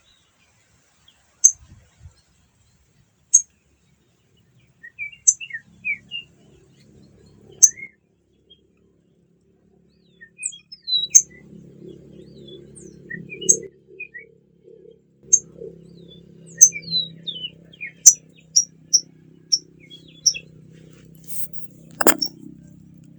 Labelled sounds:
Northern Waterthrush (Parkesia noveboracensis)